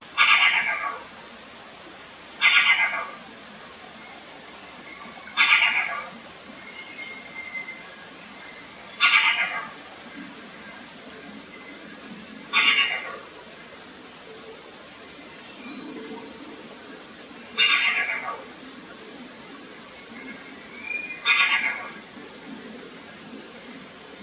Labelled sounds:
Red-bearded Bee-eater (Nyctyornis amictus)
- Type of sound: call
- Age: adult
- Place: Kinta District (near Ipoh), Negeri Perak, Malaysia
- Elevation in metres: 240
- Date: 2019-09-08 08:30
- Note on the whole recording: These are the hoarse calls of the Red-bearded Bee-eater. Often described as “kar kar kah kah ka”, but with much variation (Wells 1999). HBW (2019) says “A fast, descending series of 5–10 hoarse notes….” My recording had 11 notes in 35 seconds and 12 in 45 seconds. Each note was 0.75-1 second long and look like sail-shaped structures on the sonogram